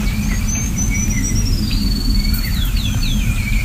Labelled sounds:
Field Sparrow (Spizella pusilla)
- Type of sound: song
- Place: Georgia (near Evans), Columbia County, Georgia, United States
- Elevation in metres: 130
- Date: 2017-04-19 09:30
- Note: The closest I can come to an ID for this song is Field Sparrow, but in none of the recordings I have heard does the song slow back down after the trill. Habitat is bordering open grassland, and the bird made a brief appearance high in a tree when I tried to imitate the call. It was at a great distance and backlit, but I could make out a light breast and notched tail. The recording is amplified. Thanks for any help!